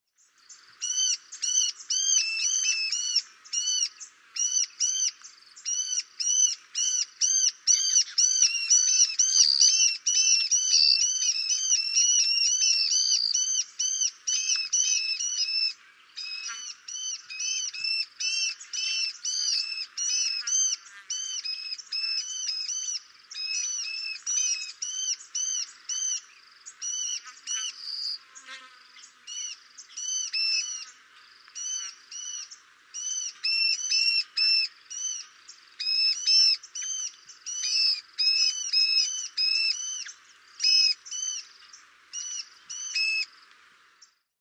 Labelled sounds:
Tawny-flanked Prinia (Prinia subflava)
- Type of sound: call
- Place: Zaagkuildrift road to Kgomo-Kgomo, Gauteng, South Africa
- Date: 2013-02-02 12:00